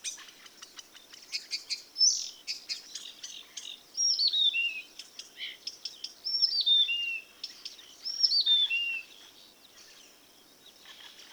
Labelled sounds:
Blyth's Reed Warbler (Acrocephalus dumetorum)